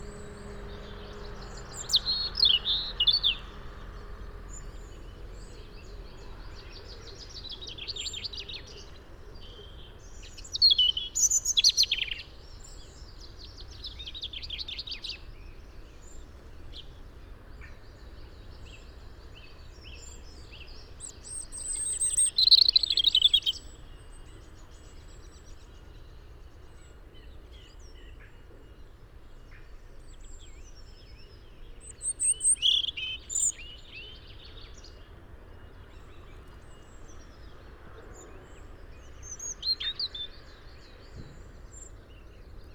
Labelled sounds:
European Robin (Erithacus rubecula)
- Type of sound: song
- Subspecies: melophilus
- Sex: male
- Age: adult
- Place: Ryedale District (near Helperthorpe), North Yorkshire, England, United Kingdom
- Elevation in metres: 80
- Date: 2020-02-18 07:17